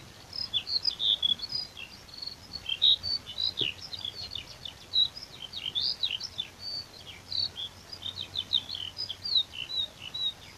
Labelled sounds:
Eurasian Skylark (Alauda arvensis)
- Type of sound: song